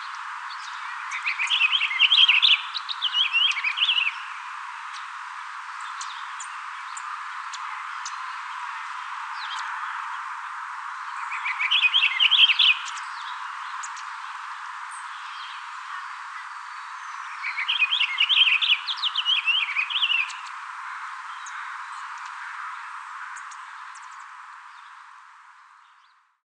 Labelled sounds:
Purple Finch (Haemorhous purpureus)
- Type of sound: song